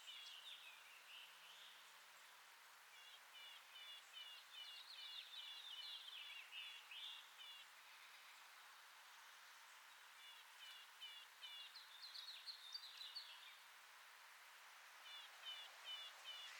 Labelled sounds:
Red-breasted Nuthatch (Sitta canadensis)